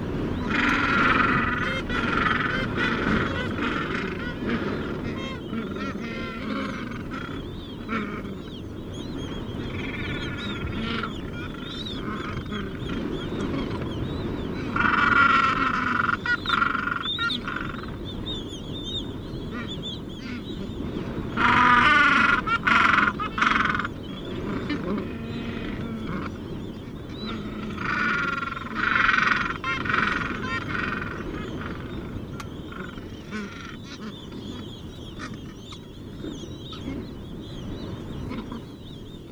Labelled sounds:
Gentoo Penguin (Pygoscelis papua)
- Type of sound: call